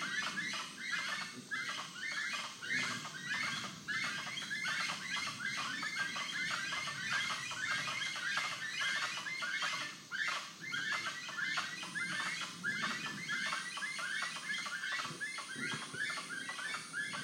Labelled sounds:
Grey-headed Chachalaca (Ortalis cinereiceps)
- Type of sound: alarm call